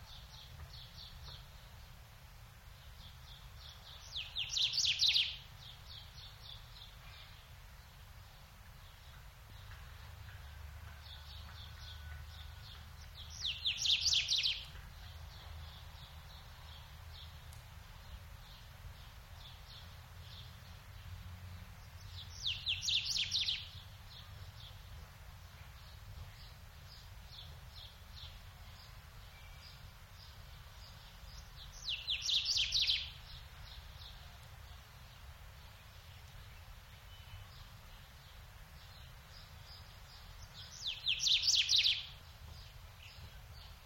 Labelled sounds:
House Bunting (Emberiza sahari)
- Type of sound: song